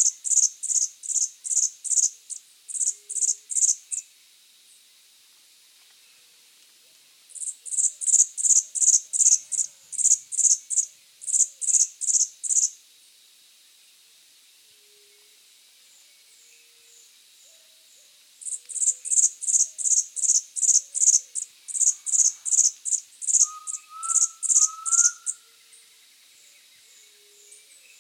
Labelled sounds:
Glittering-throated Emerald (Chionomesa fimbriata)
- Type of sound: dawn song